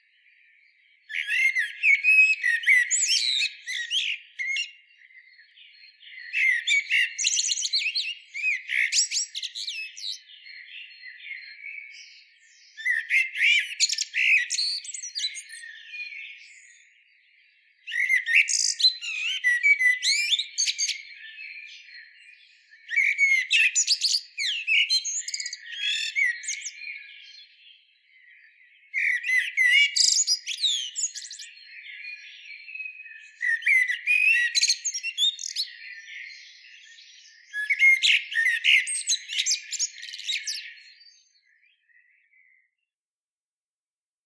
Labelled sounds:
Common Blackbird (Turdus merula)
- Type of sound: song